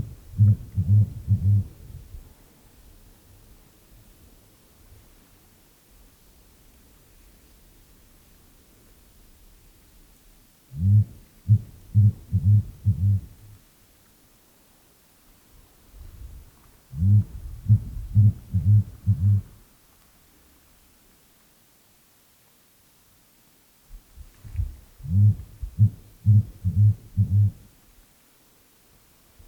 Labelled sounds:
Dusky Grouse (Dendragapus obscurus)